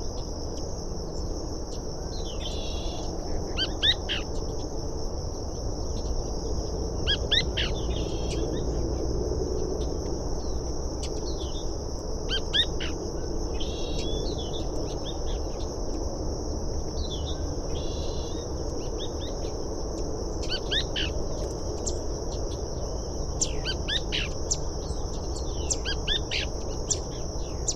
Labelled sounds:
Rufous-breasted Spinetail (Synallaxis erythrothorax)